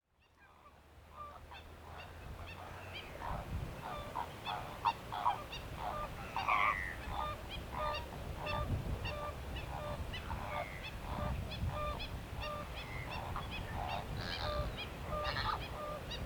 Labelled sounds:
Greater Flamingo (Phoenicopterus roseus)
- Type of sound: flight call
- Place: Salinas da Ribeira do Almargem, Tavira, Faro, Portugal
- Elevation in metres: 0
- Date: 2020-09-27 19:11